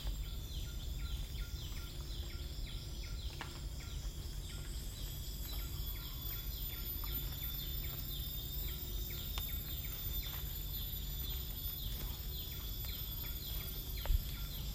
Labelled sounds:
Little Spiderhunter (Arachnothera longirostra)
- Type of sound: song
- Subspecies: cinireicollis
- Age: adult
- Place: Jelutong Tower, Central Catchment Nature Reserve, Singapore
- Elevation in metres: 30
- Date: 2022-05-16 07:00